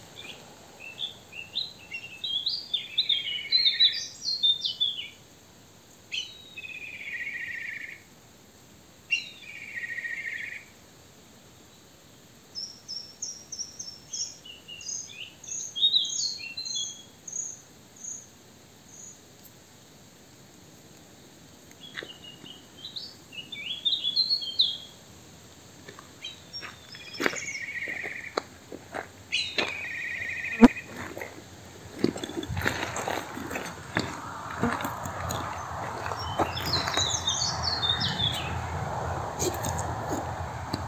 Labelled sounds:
Black Kite (Milvus migrans)
- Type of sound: song